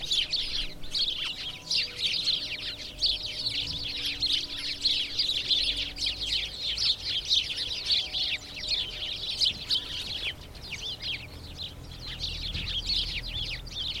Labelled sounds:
House Sparrow (Passer domesticus)
- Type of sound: call, chorus of a flock
- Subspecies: domesticus
- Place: Vác, Vác District, Pest County, Hungary
- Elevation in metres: 100
- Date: 2018-02-25 08:29